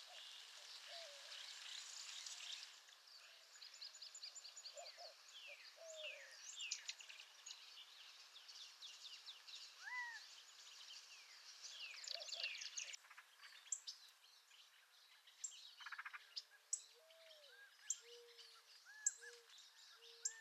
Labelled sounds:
Curve-billed Thrasher (Toxostoma curvirostre)